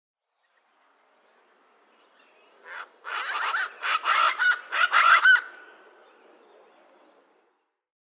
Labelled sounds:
Plain Chachalaca (Ortalis vetula)
- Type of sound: song
- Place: Santa Ana National Wildlife Refuge, Texas, United States
- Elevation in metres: 30
- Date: 2012-04-12 08:52